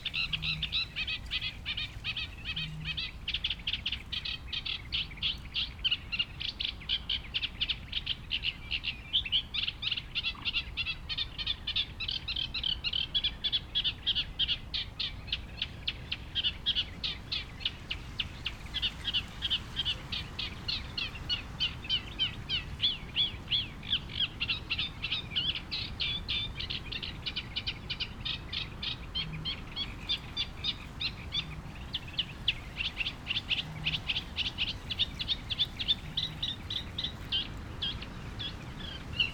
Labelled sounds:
Eurasian Reed Warbler (Acrocephalus scirpaceus)
- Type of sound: song